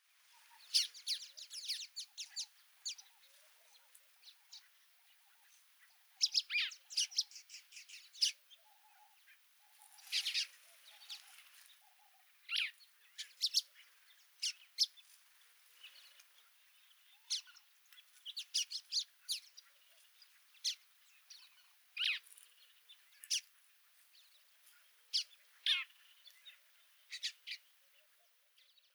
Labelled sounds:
Sudan Golden Sparrow (Passer luteus)
- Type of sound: call
- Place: Simal, Fatick, Senegal
- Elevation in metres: 10
- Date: 2017-01-02 08:30